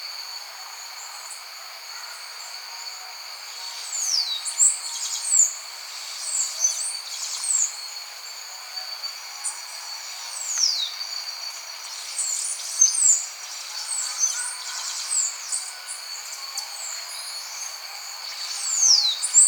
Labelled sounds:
Bananaquit (Coereba flaveola)
- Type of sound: song
- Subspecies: bananivora
- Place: Los Limones, Dominican Republic
- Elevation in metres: 280
- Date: 2014-09-30 06:30